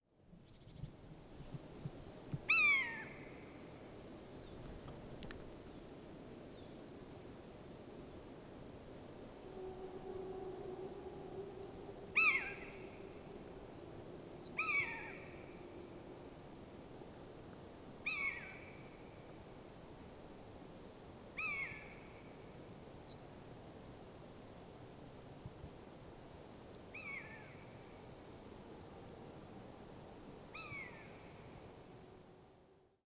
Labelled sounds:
Common Buzzard (Buteo buteo)
- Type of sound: flight call
- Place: Gmina Wyry (near Wyry), Powiat mikołowski, Śląskie, Poland
- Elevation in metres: 260
- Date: 2020-09-24 06:20
- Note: Mixed forest, MKE 600, ZOOM H5